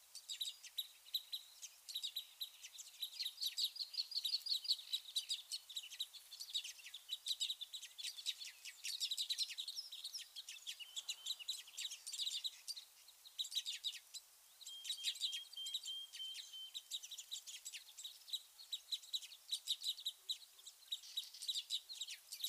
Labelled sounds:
Red Crossbill (Loxia curvirostra)